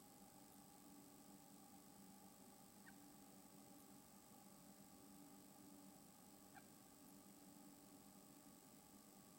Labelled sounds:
Eurasian Coot (Fulica atra)
- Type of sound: flight call
- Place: Lelystad, Flevoland, Netherlands
- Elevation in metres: 0
- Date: 2018-09-06 02:05